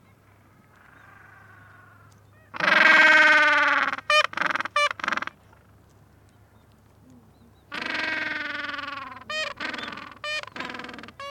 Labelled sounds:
Gentoo Penguin (Pygoscelis papua)
- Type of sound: call
- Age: adult
- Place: Cuverville Island, Antarctic Peninsula, Antarctica
- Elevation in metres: 0
- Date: 2017-01-17 12:00